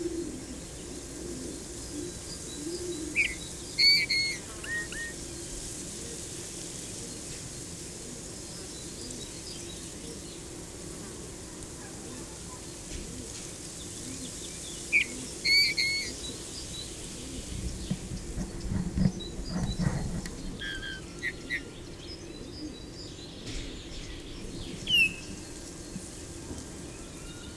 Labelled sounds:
Eurasian Bullfinch (Pyrrhula pyrrhula)